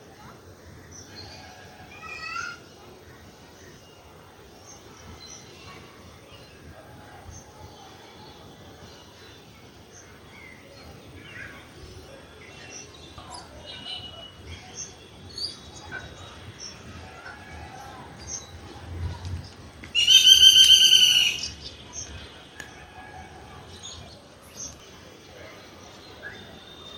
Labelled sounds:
Rufous Woodpecker (Micropternus brachyurus)
- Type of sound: call